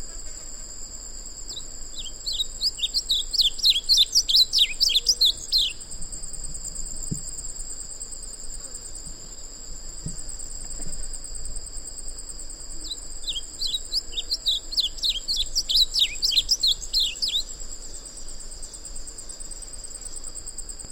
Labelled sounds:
Varied Bunting (Passerina versicolor)
- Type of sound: song